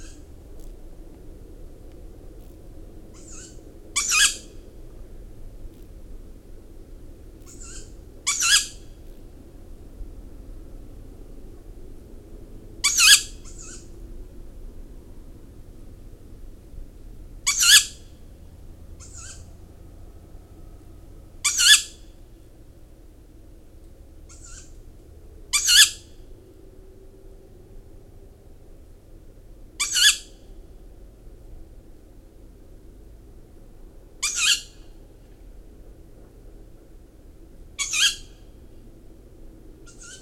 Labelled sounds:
Tawny Owl (Strix aluco)
- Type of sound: begging call